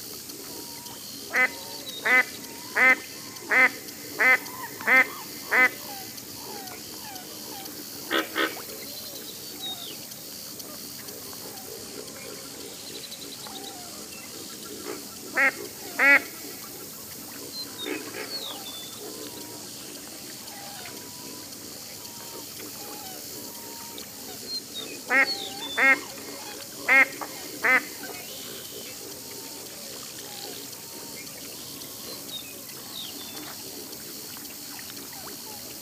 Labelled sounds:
Mottled Duck (Anas fulvigula)
- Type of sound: call